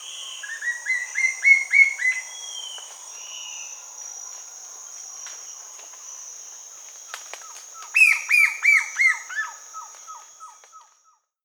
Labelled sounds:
Cream-colored Woodpecker (Celeus flavus)
- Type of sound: song
- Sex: male
- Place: Pico da Caboclo, Brazil
- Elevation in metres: 80
- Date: 2020-10-06 09:00